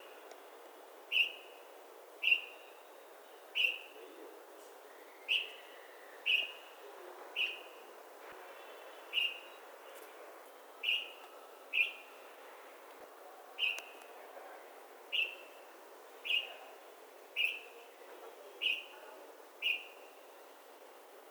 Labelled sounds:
Red-vented Bulbul (Pycnonotus cafer)
- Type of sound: alarm call
- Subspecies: humayuni
- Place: Rajkot, Rajkot, Gujarat, India
- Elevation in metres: 140
- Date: 2018-11-06 19:00